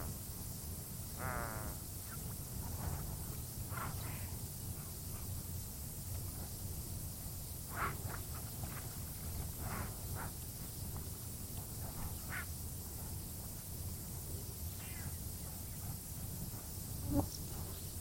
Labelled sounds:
Lesser Flamingo (Phoeniconaias minor)
- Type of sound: call